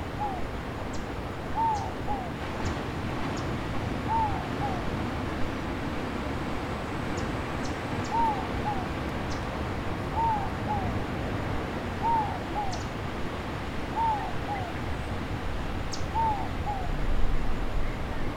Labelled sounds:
Inca Dove (Columbina inca)
- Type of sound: song